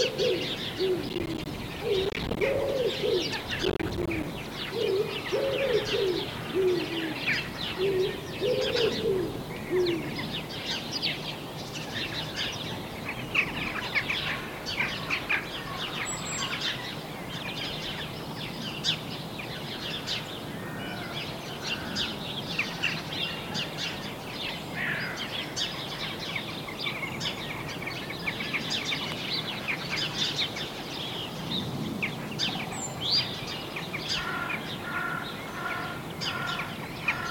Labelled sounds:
Common Wood Pigeon (Columba palumbus)
- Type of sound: song